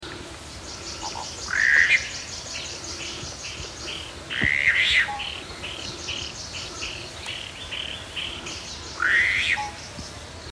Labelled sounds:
Retz's Helmetshrike (Prionops retzii)
- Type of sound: call
- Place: Road from Pafuri Picnic Area to Crook's Corner, Limpopo, South Africa
- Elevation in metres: 206
- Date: 2003-10-13